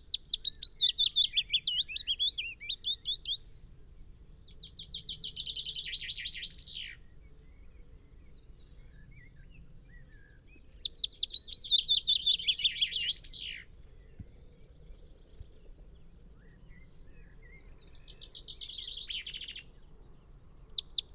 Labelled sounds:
Willow Warbler (Phylloscopus trochilus)
- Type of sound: song